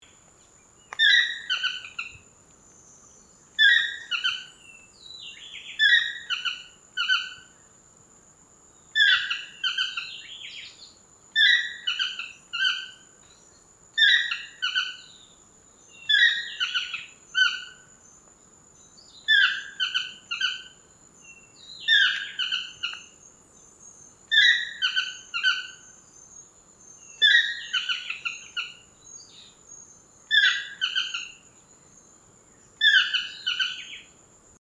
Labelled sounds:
Yellow-throated Toucan (Ramphastos ambiguus)
- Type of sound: call
- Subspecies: swainsonii
- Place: Colibri Trail, Rio Ayampe Reserve, Manabí Province, Ecuador
- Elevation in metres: 30
- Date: 2022-02-24 09:00
- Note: About 20m away in canopy of tropical forest